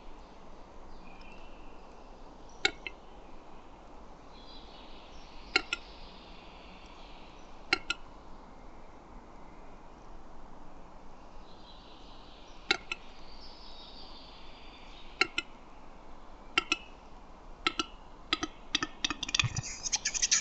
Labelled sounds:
Western Capercaillie (Tetrao urogallus)